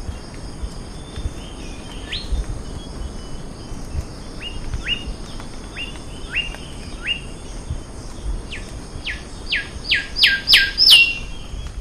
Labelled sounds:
Mangrove Whistler (Pachycephala cinerea)
- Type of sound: song